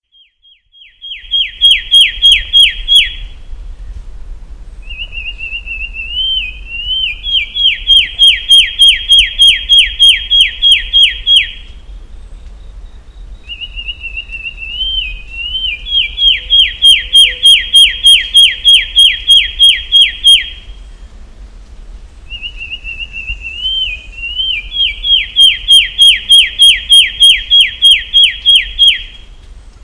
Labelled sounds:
Riverbank Warbler (Myiothlypis rivularis)
- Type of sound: song
- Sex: male
- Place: Jaguareguava valley, Bertioga, São Paulo State, Brazil
- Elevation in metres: 5
- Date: 2006-10-30 08:00
- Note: bird singing near the river